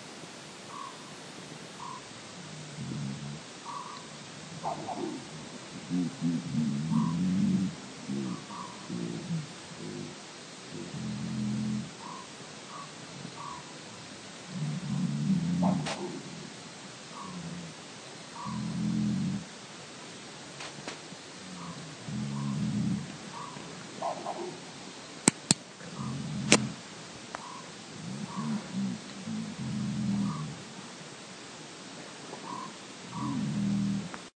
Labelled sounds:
African Scops Owl (Otus senegalensis)
- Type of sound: call